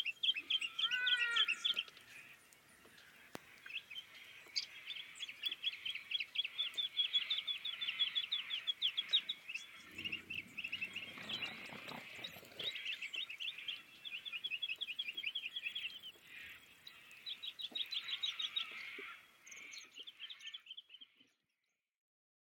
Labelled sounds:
Jacky Winter (Microeca fascinans)
- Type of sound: song